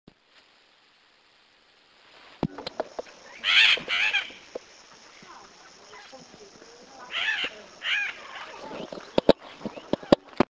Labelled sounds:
Golden-collared Macaw (Primolius auricollis)
- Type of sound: Call
- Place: Lagoa da Confusão, Tocantins State, Brazil
- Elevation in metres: 200
- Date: 2007-10-10 16:40